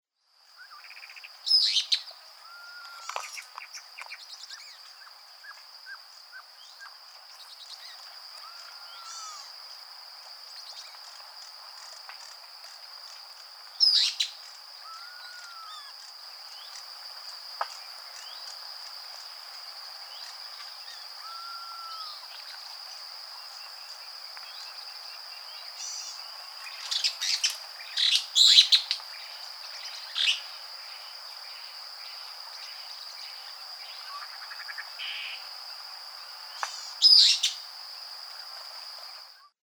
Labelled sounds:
Tumbesian Tyrannulet (Phaeomyias tumbezana)
- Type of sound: call
- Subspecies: tumbezana
- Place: Aguas Verdes Aquaculture ponds, Tumbes, Peru
- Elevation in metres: 0
- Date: 2009-06-01 09:00